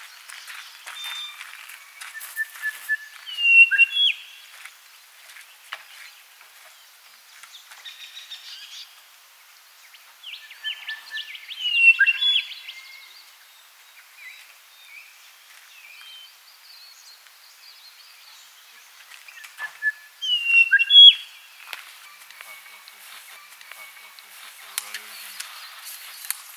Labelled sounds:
Grey Shrikethrush (Colluricincla harmonica)
- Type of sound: song